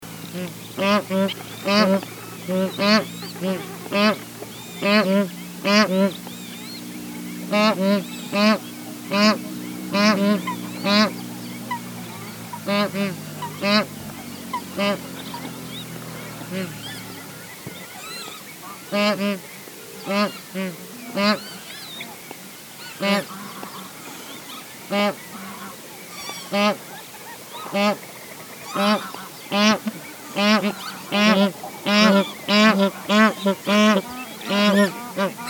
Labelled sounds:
Bar-headed Goose (Anser indicus)
- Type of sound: call
- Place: Bayankhongor, Mongolia
- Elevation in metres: 1300
- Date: 2017-05-29 07:20